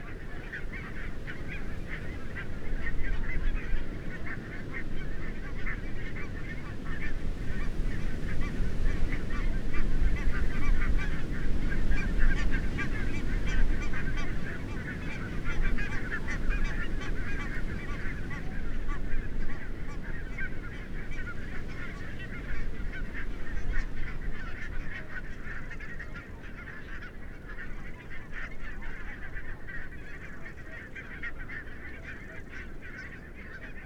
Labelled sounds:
Barnacle Goose (Branta leucopsis)